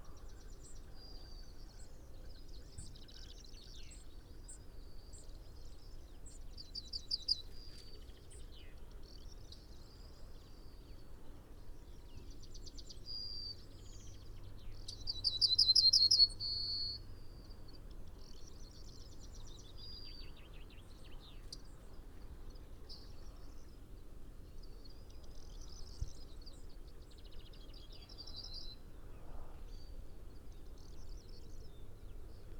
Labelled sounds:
Yellowhammer (Emberiza citrinella)
- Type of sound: song